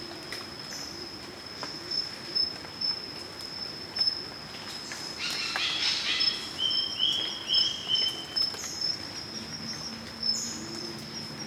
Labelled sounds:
Spangled Drongo (Dicrurus bracteatus)
- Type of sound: call